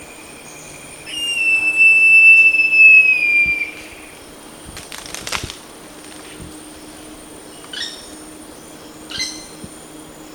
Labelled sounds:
Great Jacamar (Jacamerops aureus)
- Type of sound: song
- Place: Cristalino Jungle Lodge, MT, Brazil
- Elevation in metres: 260
- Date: 2013-09-11 10:30
- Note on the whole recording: Calling in seasonally flooded forest